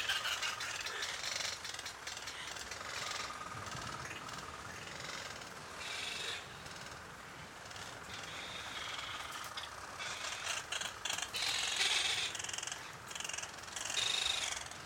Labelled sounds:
Black Noddy (Anous minutus)
- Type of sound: call